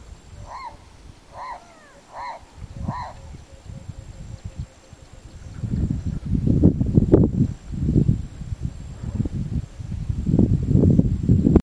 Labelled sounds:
Schalow's Turaco (Tauraco schalowi)
- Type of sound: song
- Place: Choma, Southern, Zambia
- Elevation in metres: 1400
- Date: 2015-02-11 10:00
- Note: Calls given from within a thicket